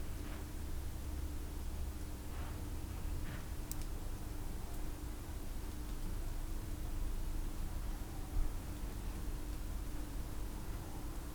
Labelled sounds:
Tawny Owl (Strix aluco)
- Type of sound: call